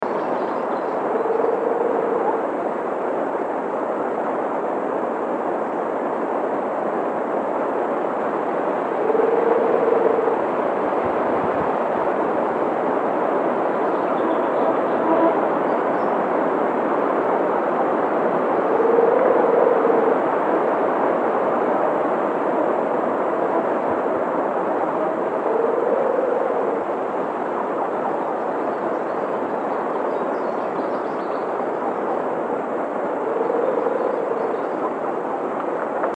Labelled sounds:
Madagascar Hoopoe (Upupa marginata)
- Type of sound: call
- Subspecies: marginata
- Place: Ampijoroa Station, Ankarafonsika NP, Mahajanga Prov., Madagascar
- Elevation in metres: 120
- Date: 2010-11-22 11:02